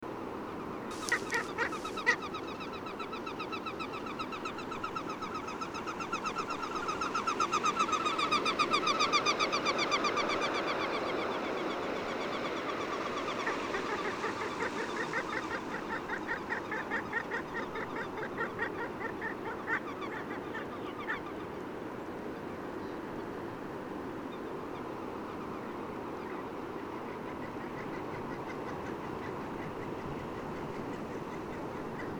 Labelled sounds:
Barrow's Goldeneye (Bucephala islandica)
- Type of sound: call
- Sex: female
- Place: Laxån, Mývatn, Iceland
- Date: 2011-05-30 07:10
- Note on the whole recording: One pair in flight